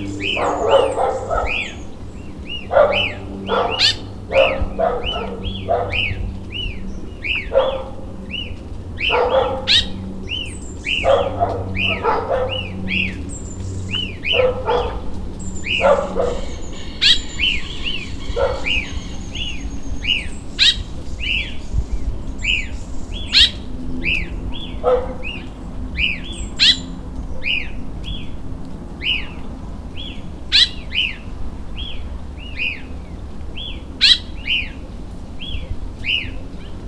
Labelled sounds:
White-crested Elaenia (Elaenia albiceps)
- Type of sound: song